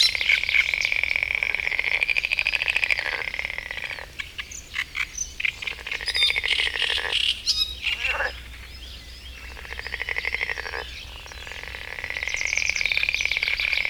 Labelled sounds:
Marsh Frog (Pelophylax ridibundus)
- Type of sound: advertisement call